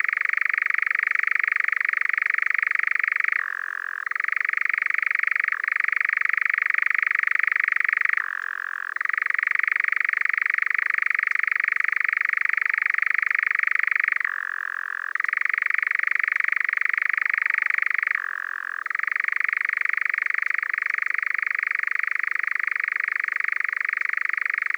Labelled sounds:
European Nightjar (Caprimulgus europaeus)
- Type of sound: song